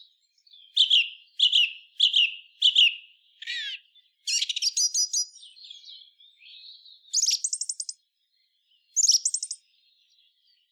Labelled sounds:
Song Thrush (Turdus philomelos)
- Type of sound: song